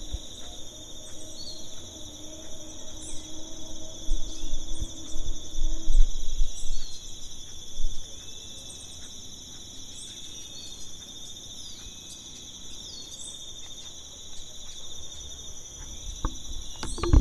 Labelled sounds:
Palm Tanager (Thraupis palmarum)
- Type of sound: song